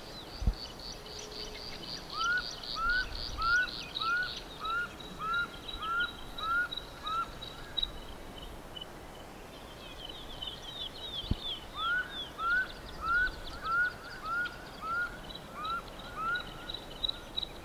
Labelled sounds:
Common Scimitarbill (Rhinopomastus cyanomelas)
- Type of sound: call